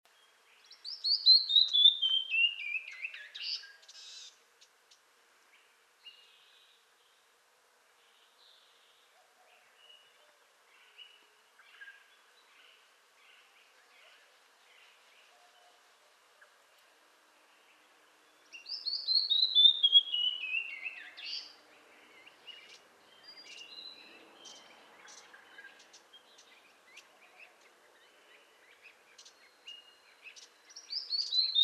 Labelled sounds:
Canyon Wren (Catherpes mexicanus)
- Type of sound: song
- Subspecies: meliphonus
- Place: Minas Nuevas, Álamos, Sonora, Mexico
- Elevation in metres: 400
- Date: 2018-05-15 06:44
- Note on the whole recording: Arroyo Aguamarina; individual no 2 recorded on this date, of two; interval shortened at 0:37